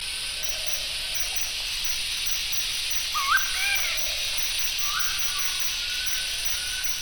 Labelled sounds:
Scaly-breasted Woodpecker (Celeus grammicus)
- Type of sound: song
- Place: Gareno Lodge, Napo, Ecuador
- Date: 2006-02-16 17:00
- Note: ID certainty 100%. (Archiv. tape 192 side B track 6 seq. A)